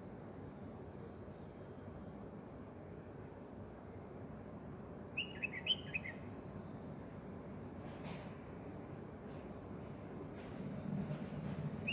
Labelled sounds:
Red-whiskered Bulbul (Pycnonotus jocosus)
- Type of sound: song